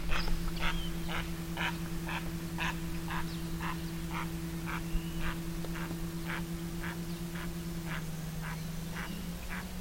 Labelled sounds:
African Black Duck (Anas sparsa)
- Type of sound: call
- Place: Graaff-Reinet, Western District, Eastern Cape, South Africa
- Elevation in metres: 900
- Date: 2014-08-22 10:00